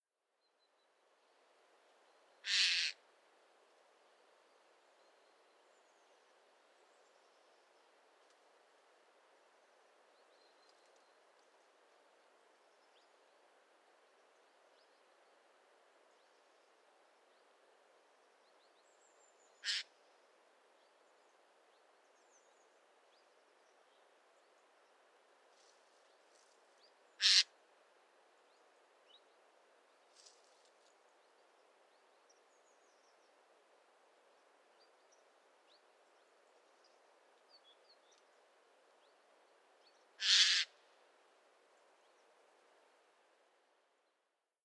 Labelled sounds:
Eurasian Jay (Garrulus glandarius)
- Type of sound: call, flight call
- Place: Kivilõppe, Viljandi Parish, Viljandi maakond, Estonia
- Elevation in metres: 30
- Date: 2021-09-04 07:00